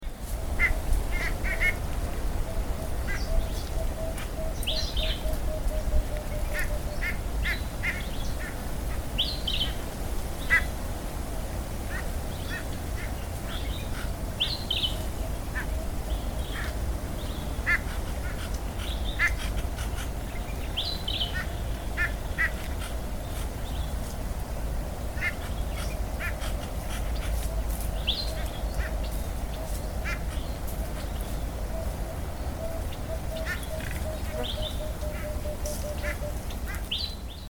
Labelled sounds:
Terrestrial Brownbul (Phyllastrephus terrestris)
- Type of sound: call
- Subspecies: intermedius
- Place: Inhaca island, Mozambique
- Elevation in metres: 20
- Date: 2012-06-17 10:00
- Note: Calls while feeding